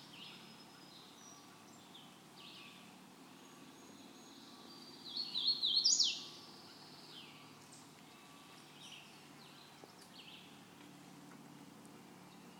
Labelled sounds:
Magnolia Warbler (Setophaga magnolia)
- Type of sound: song